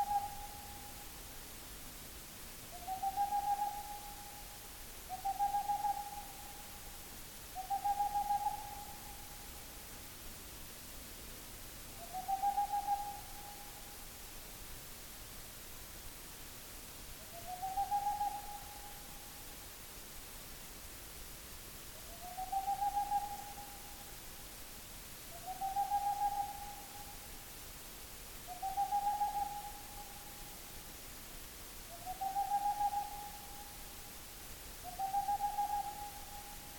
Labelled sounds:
Boreal Owl (Aegolius funereus)
- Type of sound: song